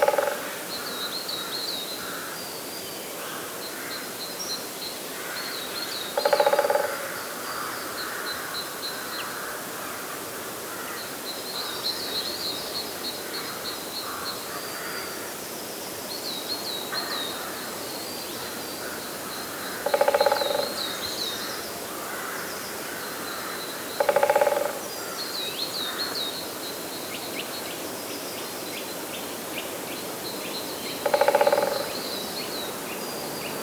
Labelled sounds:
Great Spotted Woodpecker (Dendrocopos major)
- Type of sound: drumming